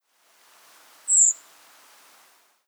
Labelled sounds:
Redwing (Turdus iliacus)
- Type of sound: nocturnal flight call
- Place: Tartu, Tartu City, Tartu maakond, Estonia
- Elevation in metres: 70
- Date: 2020-10-26 02:00